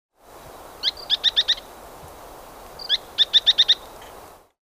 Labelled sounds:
Spix's Spinetail (Synallaxis spixi)
- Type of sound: song
- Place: Mucugê, Bahia., Brazil
- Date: 2006-07-24 9:50